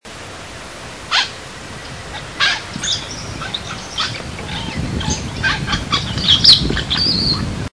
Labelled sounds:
Giant Cowbird (Molothrus oryzivorus)
- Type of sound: song
- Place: Nanni swamp, Suriname
- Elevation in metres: 5
- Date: 1983-09-25